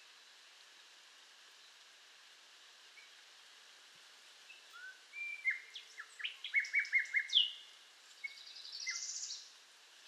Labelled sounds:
Sinaloa Wren (Thryophilus sinaloa)
- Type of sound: song